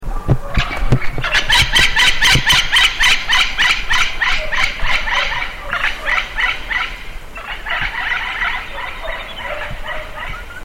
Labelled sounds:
Orange-winged Amazon (Amazona amazonica)
- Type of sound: song
- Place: Goiânia, Goiás., Brazil
- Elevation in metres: 680
- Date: 2009-08-18 08:10
- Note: Setor Samambaia, vocalização perto do ninho em árvore morta , mandiocão (Scflera ssp